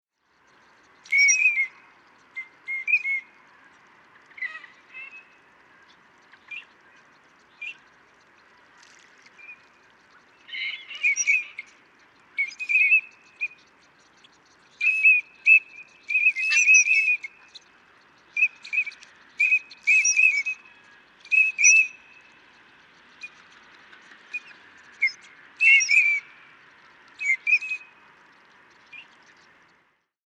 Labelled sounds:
Eurasian Teal (Anas crecca)
- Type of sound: call
- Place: Uitkerkse polders, West-Vlaanderen, Belgium
- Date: 2008-11-20